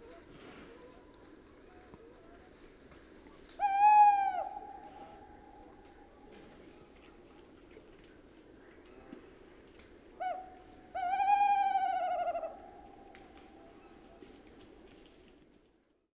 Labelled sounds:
Tawny Owl (Strix aluco)
- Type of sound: song